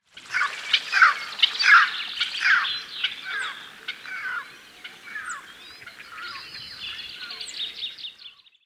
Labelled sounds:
Red-legged Partridge (Alectoris rufa)
- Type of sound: flight call
- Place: Serranía de Ronda (near Ronda), Málaga, Andalucía, Spain
- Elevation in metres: 1300
- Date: 2016-03-24 09:00
- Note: Calls in flight as bird was flushed